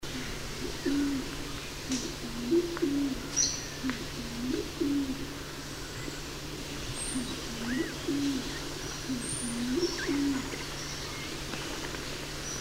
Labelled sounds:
Laurel Pigeon (Columba junoniae)
- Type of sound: song
- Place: Isla de la Palma, Los Tilos, Spain
- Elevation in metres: 500
- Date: 2017-01-17 11:50